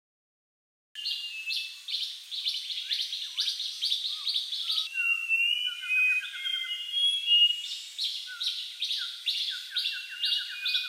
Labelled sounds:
Moustached Babbler (Malacopteron magnirostre)
- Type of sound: call, song
- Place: Sungai Tahan near Bumbun Cegar Anjing, Taman Negara, Jerantut, Pahang, Malaysia
- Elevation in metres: 90
- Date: 2005-02-24 07:17
- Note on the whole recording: Some Moustache Babbler call and sing. Song as described inXC511181 and XC511179